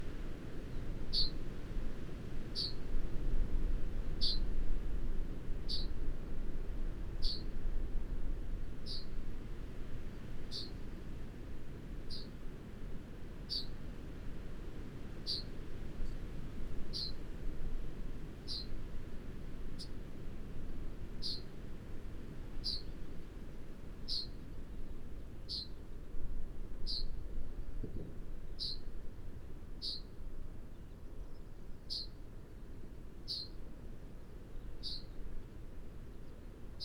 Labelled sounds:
Yellowhammer (Emberiza citrinella)
- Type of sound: call, song
- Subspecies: citrinella
- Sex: male
- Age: adult
- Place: Ryedale District, (near Helperthorpe), North Yorkshire, England, United Kingdom
- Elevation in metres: 90
- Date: 2021-03-12 07:57
- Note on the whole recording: Yellowhammer call ... song ... dpa 4060s in parabolic to Zoom H5 ... not edited ... background noise